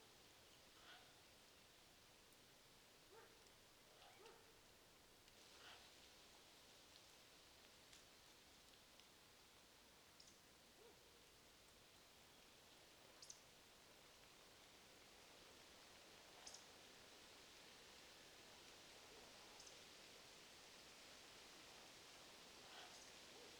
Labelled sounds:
Ural Owl (Strix uralensis)